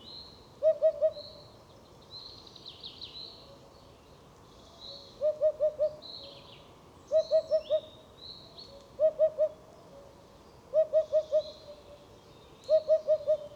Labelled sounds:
Eurasian Hoopoe (Upupa epops)
- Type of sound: song